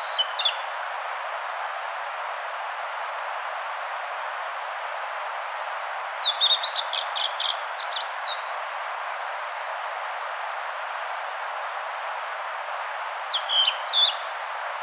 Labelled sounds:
Blue-and-white Flycatcher (Cyanoptila cyanomelana)
- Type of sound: song